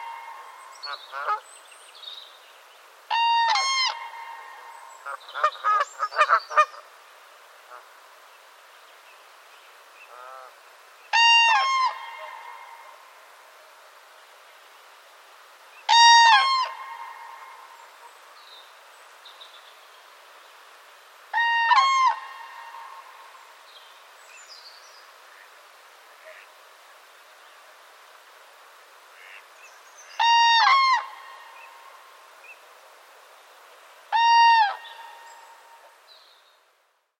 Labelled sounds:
Common Crane (Grus grus)
- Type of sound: song